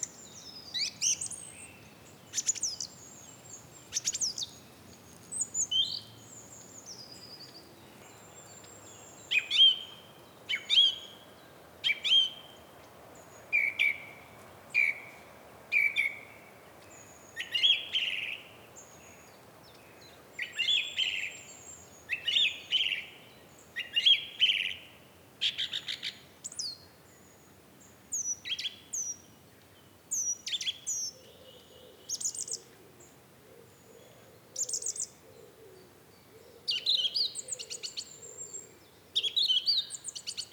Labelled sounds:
Song Thrush (Turdus philomelos)
- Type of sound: song